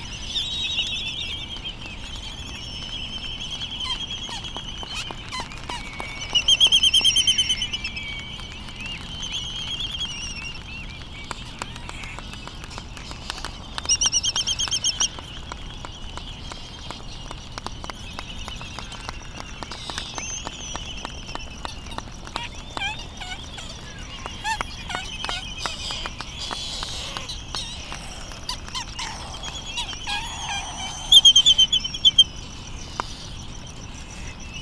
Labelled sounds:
Laysan Albatross (Phoebastria immutabilis)